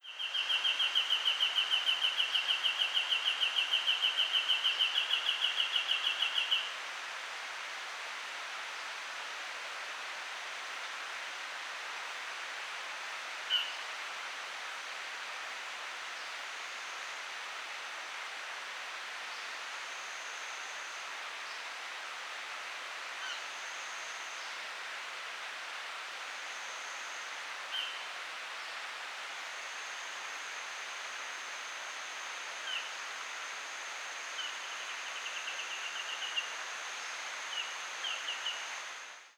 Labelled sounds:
Narino Tapaculo (Scytalopus vicinior)
- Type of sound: call, song
- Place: Tandayapa Bird Lodge, Tandayapa Valley, Pichincha, Ecuador
- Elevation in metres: 1700
- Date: 2015-02-21 16:30
- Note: Many thanks to Dan Lane for his help! Sennheiser ME66 + K6 + FEL 3.5 MX + Sony PCM-M10; low-pass filter (5500 Hz, 6dB), high-pass filter (2000Hz, 6dB) and fade in/fade out with Audacity